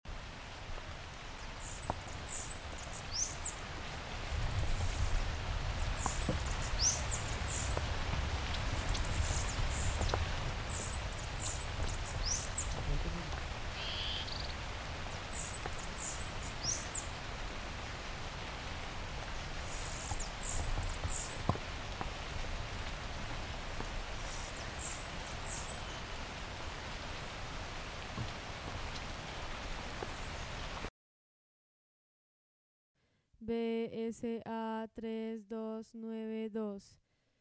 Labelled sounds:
Bananaquit (Coereba flaveola)
- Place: PNN Chiribiquete, cuñaré, Colombia
- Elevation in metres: 350
- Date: 2000-01-11